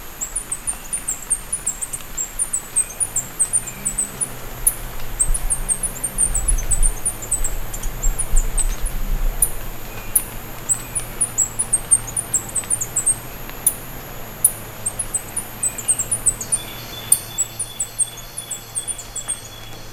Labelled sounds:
Orange-billed Sparrow (Arremon aurantiirostris)
- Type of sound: song